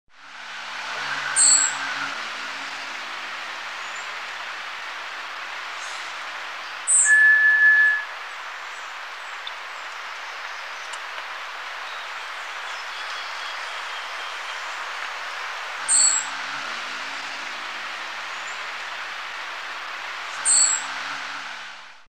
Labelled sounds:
Black Solitaire (Entomodestes coracinus)
- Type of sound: alarm calls, songs
- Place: Nariño: E of Junín, Colombia
- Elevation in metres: 1150
- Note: Moore et al. 2013: Bird Sounds of Ecuador DVD. 2 birds. Edited